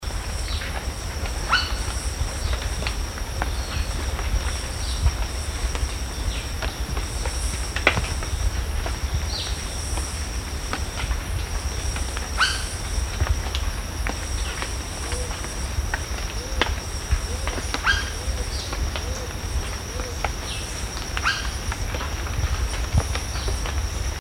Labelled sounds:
Makira Honeyeater (Meliarchus sclateri)
- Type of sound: call
- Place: Baranaigasi Ridge, Makira, Solomon Islands
- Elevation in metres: 900
- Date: 2006-11-30 09:30
- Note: Not seen. Tape ref. A 261-267